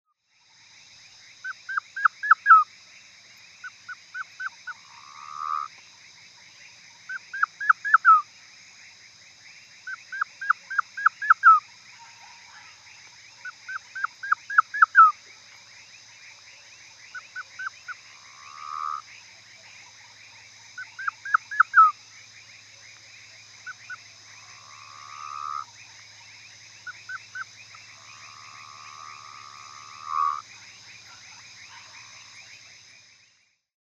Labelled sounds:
Least Nighthawk (Chordeiles pusillus)
- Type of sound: song
- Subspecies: esmeraldae
- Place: Sabanitas, Inirida, Guainia, Colombia
- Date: 2021-11-22 18:30